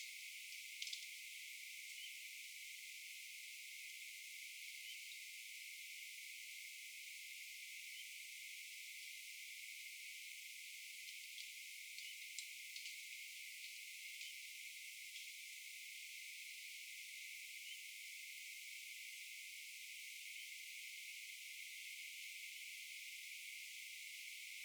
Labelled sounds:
Little Ringed Plover (Charadrius dubius)